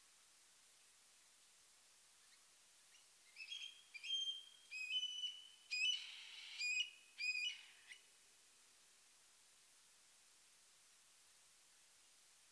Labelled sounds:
Eurasian Stone-curlew (Burhinus oedicnemus)
- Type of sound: nocturnal flight call
- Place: Garraf (near Vilanova i la Geltrú), Barcelona, Catalunya, Spain
- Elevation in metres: 20
- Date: 2020-03-31 01:30